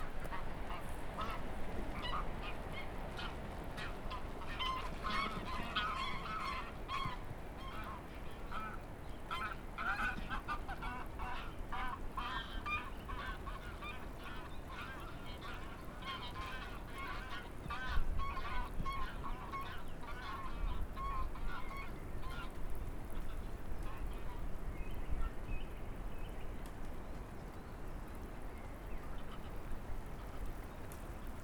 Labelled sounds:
Greylag Goose (Anser anser)
- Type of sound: call, flight call
- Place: Tobermory, Argyll and Bute, United Kingdom
- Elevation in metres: 0
- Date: 2015-04-14 06:06